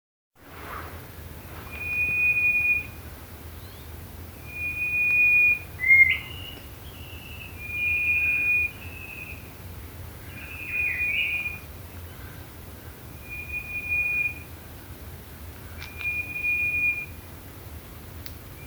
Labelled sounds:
Winifred's Warbler (Scepomycter winifredae)
- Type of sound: song
- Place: Mikumi National Park (near Mikumi), Mvomero, Morogoro Region, Tanzania
- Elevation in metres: 1800
- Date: 2021-08-14 13:00